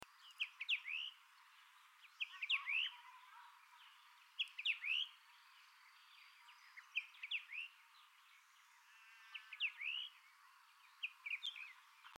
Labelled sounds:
Tropical Mockingbird (Mimus gilvus)
- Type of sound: song
- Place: Los Flamencos, Guajira, Colombia
- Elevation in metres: 0
- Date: 2008-02-03 09:45